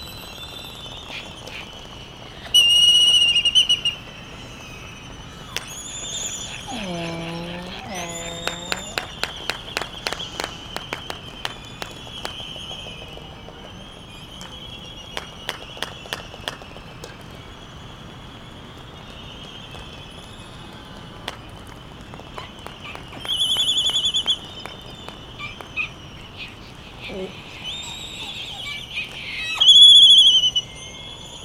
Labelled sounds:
Laysan Albatross (Phoebastria immutabilis)